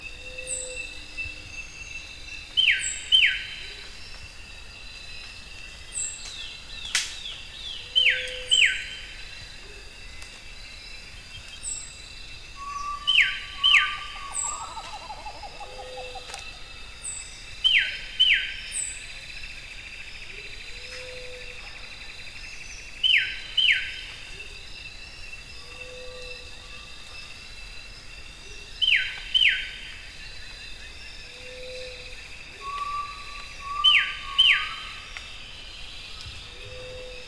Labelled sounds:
Buff-breasted Wren (Cantorchilus leucotis)
- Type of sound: song, short song
- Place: Rio Cristalino Jungle Lodge, Mato Grosso, Brazil
- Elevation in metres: 200
- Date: 2005-07-25 05:45